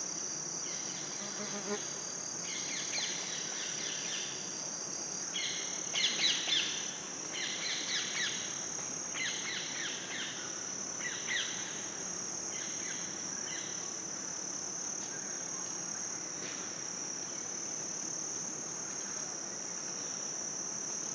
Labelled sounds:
Rose-ringed Parakeet (Psittacula krameri)
- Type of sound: call